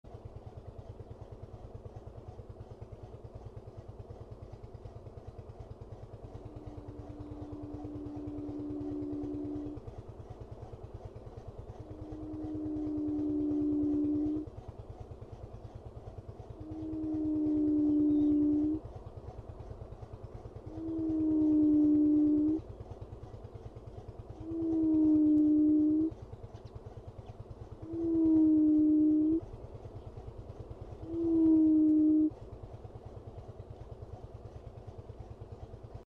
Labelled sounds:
Common Buttonquail (Turnix sylvaticus)
- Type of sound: song
- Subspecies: sylvaticus
- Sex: female
- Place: sidi moussa-oualidia, el jadida, marruecos, Morocco
- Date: 2017-06-21
- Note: Sesión de canto 24 de la que vendremos a llamar hembra primera. En la parcela donde grabé el día 21 de junio se dio la atípica circunstancia de que había dos hembras de torillo cantando a la vez pues sus territorios eran anexos el uno al otro. Ignoro si cuando las poblaciones de esta especie estaban sanas esa situación era o no más frecuente, pero a día de hoy no lo es en absoluto. Coloqué dos grabadoras intentando que cada uno de los aparatos coincidieran cerca del cantadero de cada uno de los ejemplares. La hembra primera se mostraba mucho más activa cantando que la segunda y su voz era más ronca con llamadas más prolongadas. En alguna ocasión se escucha a la otra hembra respondiendo en la lejanía. Por desgracia hay motores de gasolina cercanos que los lugareños utilizan para accionar bombas de agua con las que regar sus parcelas de cultivo, pero el audio tiene el suficiente interés ornitológico como para subirlo a la web aun con un fuerte filtraje el cual, por otra parte, no parece afectar al canto demasiado debido a su concreto rango de frecuencia sonora. El torillo andaluz tiene una interesante inversión en los papeles sexuales poco frecuente en las aves, ya que la hembra, que es más colorida y casi un tercio mayor que el macho, canta y defiende el territorio mientras que él es quien incuba y cuida de los polluelos